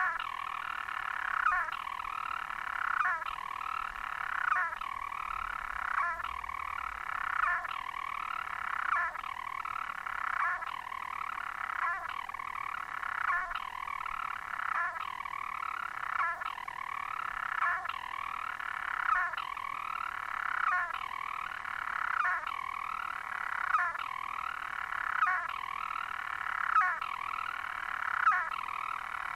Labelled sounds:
European Storm Petrel (Hydrobates pelagicus)
- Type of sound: song